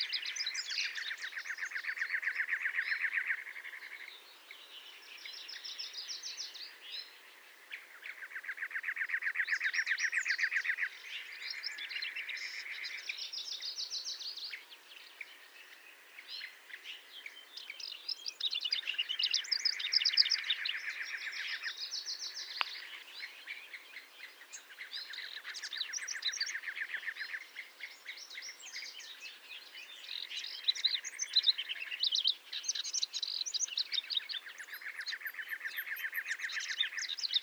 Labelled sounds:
House Wren (Troglodytes aedon)